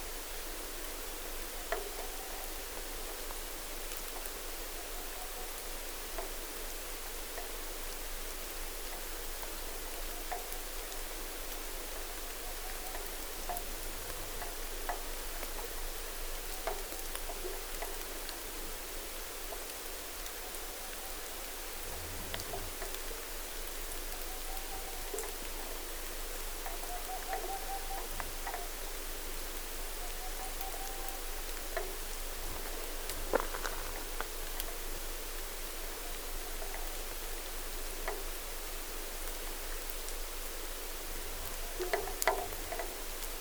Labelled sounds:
Boreal Owl (Aegolius funereus)
- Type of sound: song